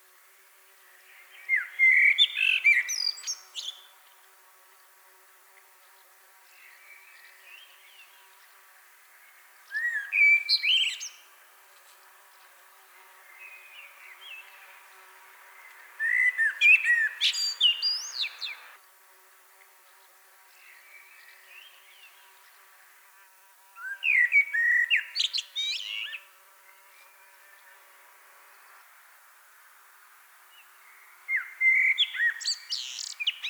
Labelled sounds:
Common Blackbird (Turdus merula)
- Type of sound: song